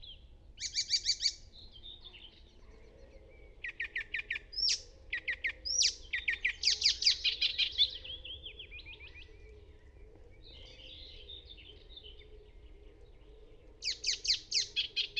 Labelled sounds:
Icterine Warbler (Hippolais icterina)